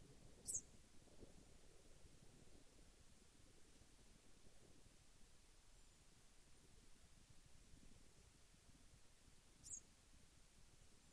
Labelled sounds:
Red Warbler (Cardellina rubra)
- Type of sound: call
- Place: Mex DF entrance Desierto de los Leones, Mexico
- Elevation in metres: 2900
- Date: 2015-06-06 07:30
- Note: record with mono wildtronics. Adult bird